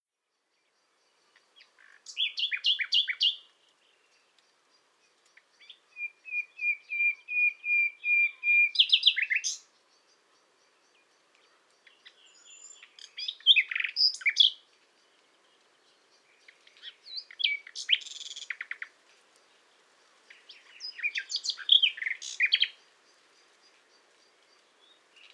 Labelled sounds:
Common Nightingale (Luscinia megarhynchos)
- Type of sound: song
- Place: De Cocksdorp, Texel, North Holland, Netherlands
- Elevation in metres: 0
- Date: 2021-05-25 22:12